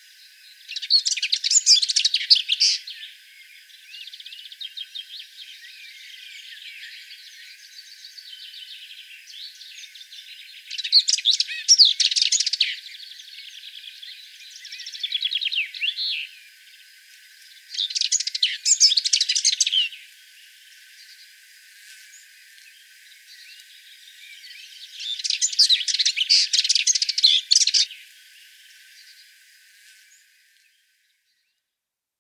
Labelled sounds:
Eastern Subalpine Warbler (Curruca cantillans)
- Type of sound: song